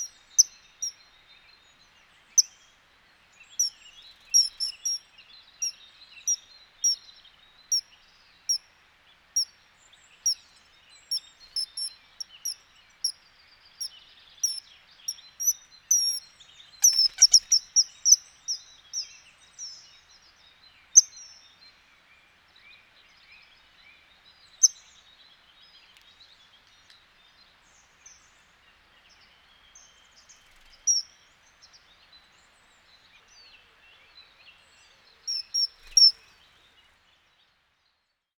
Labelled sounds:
Common Kingfisher (Alcedo atthis)
- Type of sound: song